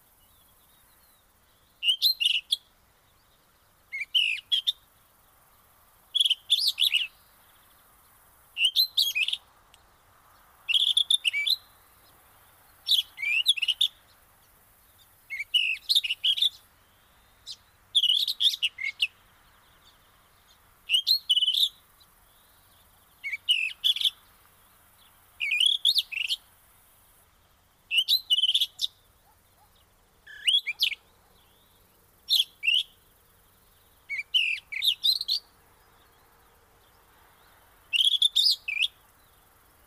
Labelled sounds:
Rufous-tailed Scrub Robin (Cercotrichas galactotes)
- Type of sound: song